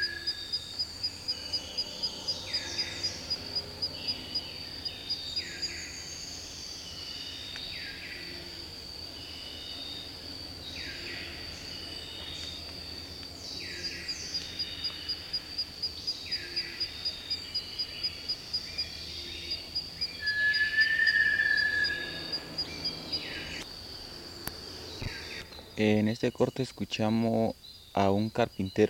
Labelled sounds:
Little Tinamou (Crypturellus soui)
- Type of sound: song